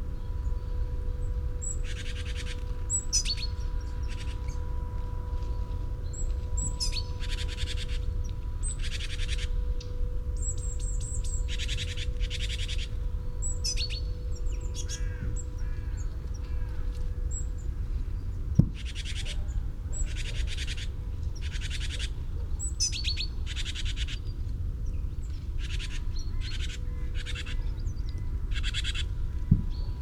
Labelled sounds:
Great Tit (Parus major)
- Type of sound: call